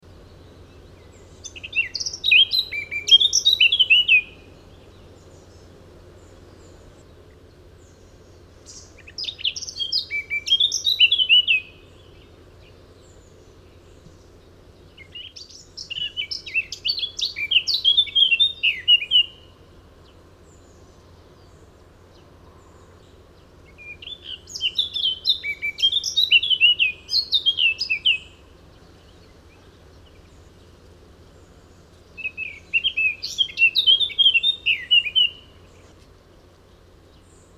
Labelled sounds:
Eurasian Blackcap (Sylvia atricapilla)
- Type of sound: song
- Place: Sandvika, Stange, Norway
- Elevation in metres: 150
- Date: 2012-07-06